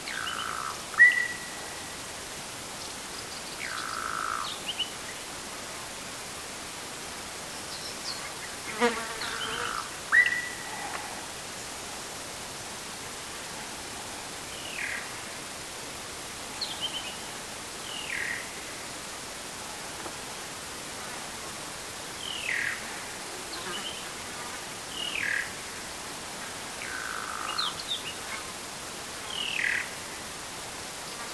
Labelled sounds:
Bokmakierie (Telophorus zeylonus)
- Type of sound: song